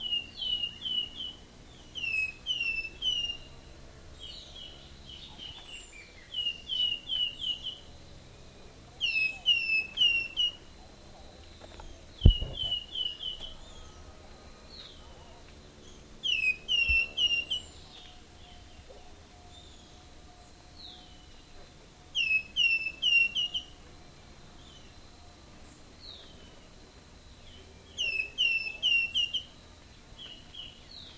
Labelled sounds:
Recurve-billed Bushbird (Clytoctantes alixii)
- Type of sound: song
- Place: Ocaña, Agua de la Virgen, Cerro de la virgen, Norte de Santander, Colombia
- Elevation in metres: 1600
- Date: 2005-07-30 5:58
- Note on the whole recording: Dueto